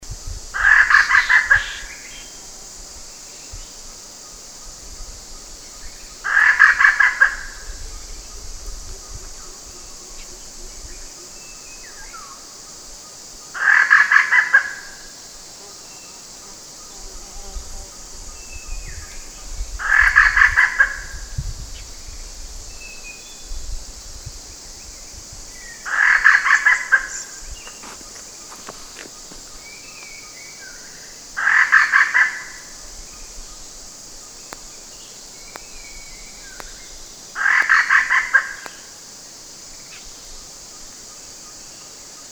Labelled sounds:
Germain's Peacock-Pheasant (Polyplectron germaini)
- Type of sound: call
- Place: Cat Tien National Park, Đồng Nai, Vietnam
- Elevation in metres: 150
- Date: 2018-03-21 09:15
- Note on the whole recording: One bird in dense secondary vegetation along Dac Lua Road